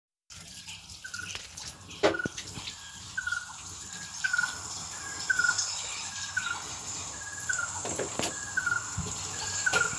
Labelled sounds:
Red-fronted Tinkerbird (Pogoniulus pusillus)
- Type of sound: song
- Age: adult
- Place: Lewa wildlife conservancy, Meru County, Kenya
- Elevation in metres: 1700
- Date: 2020-09-10
- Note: birds heard on top of a tree